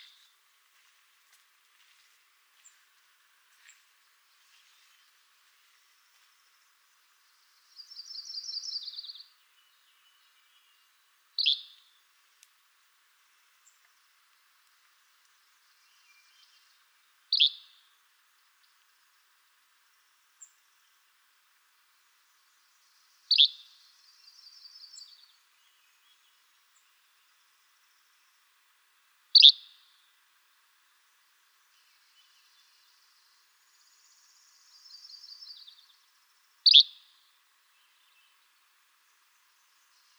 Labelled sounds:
Yellow-bellied Flycatcher (Empidonax flaviventris)
- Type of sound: song